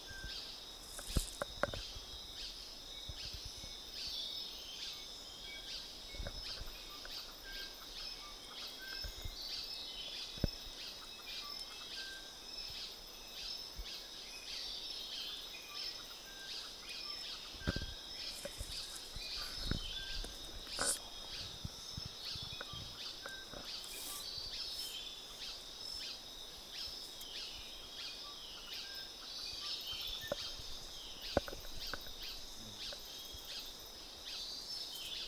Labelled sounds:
Song Wren (Cyphorhinus phaeocephalus)
- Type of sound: song